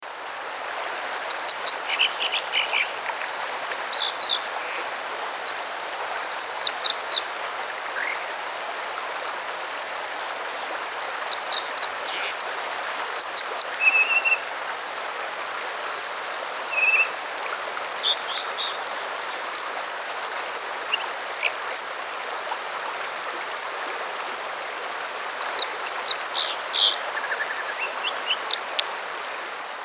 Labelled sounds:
American Dipper (Cinclus mexicanus)
- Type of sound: song
- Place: Boulder, Boulder County, Colorado, United States
- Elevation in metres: 1600
- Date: 2019-02-23 08:39
- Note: An American Dipper sings along Boulder Creek just upstream from Folsom Street. Another cut from this bird: XC460525